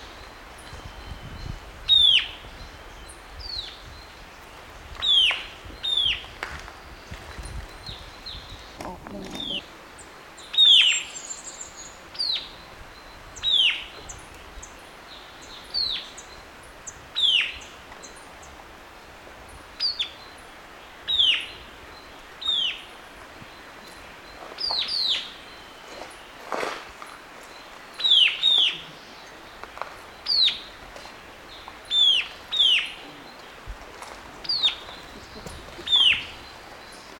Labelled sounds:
White-capped Tanager (Sericossypha albocristata)